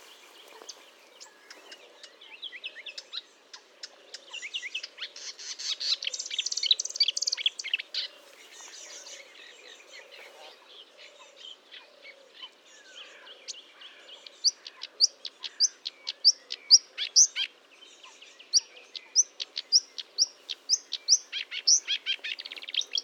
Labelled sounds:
Marsh Warbler (Acrocephalus palustris)
- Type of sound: song